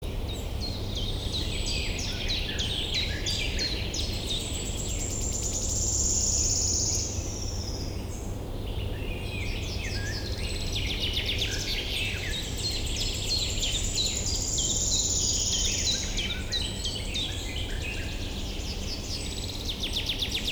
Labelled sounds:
Wood Warbler (Phylloscopus sibilatrix)
- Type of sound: song
- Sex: male
- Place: Urzhumka, Zvenigovsky District, Mari El Republic, Russian Federation
- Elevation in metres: 60
- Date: 2014-05-22 08:30